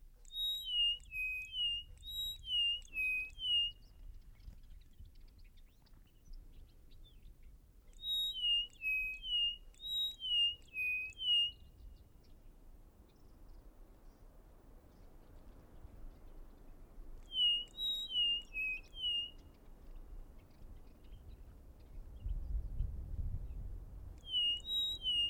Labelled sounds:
Rosy-patched Bushshrike (Telophorus cruentus)